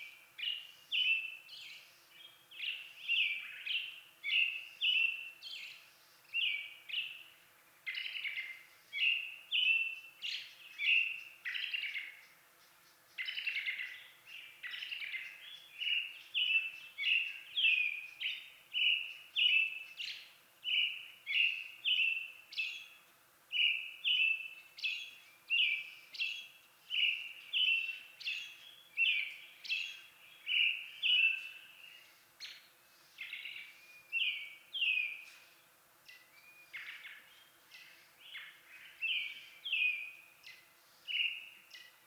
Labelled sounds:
American Robin (Turdus migratorius)